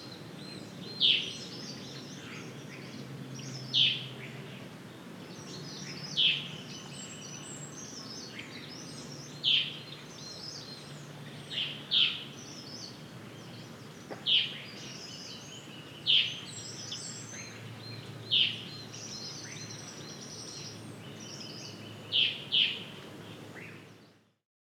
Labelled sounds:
Whiskered Yuhina (Yuhina flavicollis)
- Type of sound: call